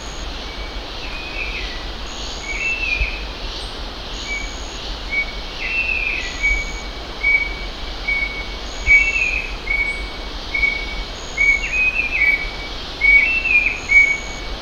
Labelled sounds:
Stripe-breasted Wren (Cantorchilus thoracicus)
- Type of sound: song